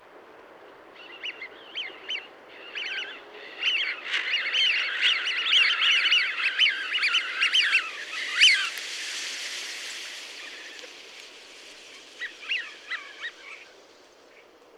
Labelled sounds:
Eurasian Wigeon (Mareca penelope)
- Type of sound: call
- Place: Leipzig, Sachsen, Germany
- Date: 2009-12-03
- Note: M, F